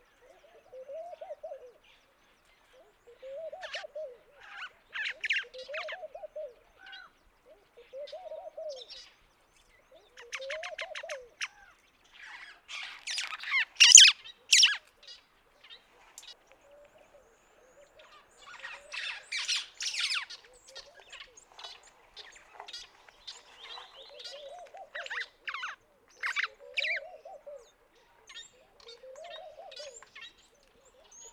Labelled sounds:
White-browed Sparrow-Weaver (Plocepasser mahali)
- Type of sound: song